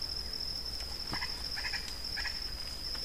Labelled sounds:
Lettered Aracari (Pteroglossus inscriptus)
- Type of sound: song
- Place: Mata azul - Mundo Novo, Goiás, Brazil
- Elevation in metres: 280
- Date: 2024-05-02 7:35